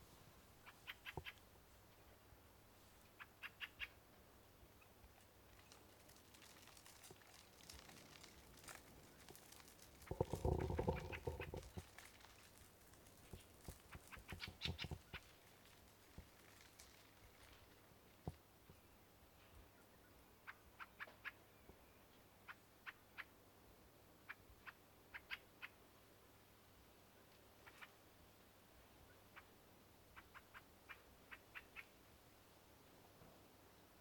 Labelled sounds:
Ring Ouzel (Turdus torquatus)
- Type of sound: call
- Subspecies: torquatus
- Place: Eemshaven, transformatorbosjes, Het Hogeland, Groningen, Netherlands
- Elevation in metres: 10
- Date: 2022-10-19 08:00